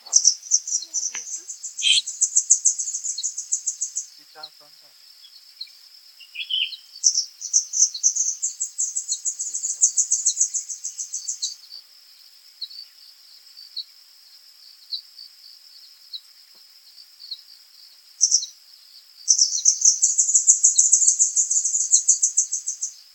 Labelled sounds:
Velvet-fronted Nuthatch (Sitta frontalis)
- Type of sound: call
- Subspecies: velata
- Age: adult
- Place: Kecamatan Bumiaji, Kota Batu, Jawa Timur, Indonesia
- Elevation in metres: 1600
- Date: 2021-02-21 07:20